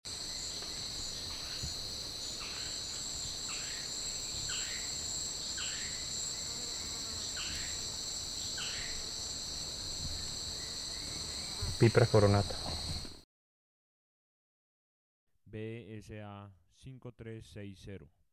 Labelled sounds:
Blue-crowned Manakin (Lepidothrix coronata)
- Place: PNN Chiribiquete, cunaré- Amú, Colombia
- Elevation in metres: 350
- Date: 2001-01-02